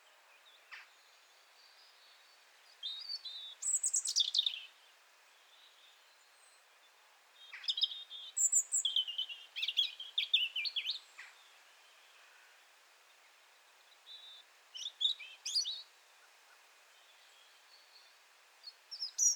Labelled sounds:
European Robin (Erithacus rubecula)
- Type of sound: song